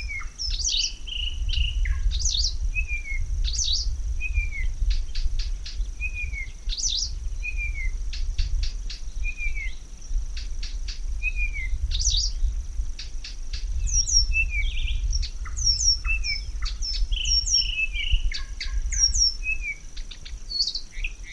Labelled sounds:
Blyth's Reed Warbler (Acrocephalus dumetorum)
- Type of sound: song